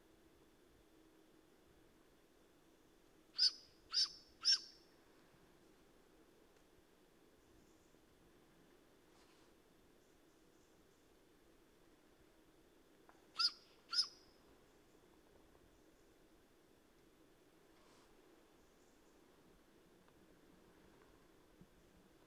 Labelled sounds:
Great Grey Owl (Strix nebulosa)